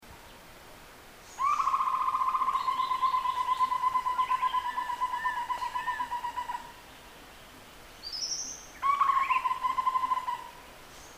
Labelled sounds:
Lineated Barbet (Psilopogon lineatus)
- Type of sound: trills
- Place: Romdoul Veasna Community Forest, Oddar Meanchey Province, Cambodia
- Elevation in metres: 250
- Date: 2010-11-11 08:00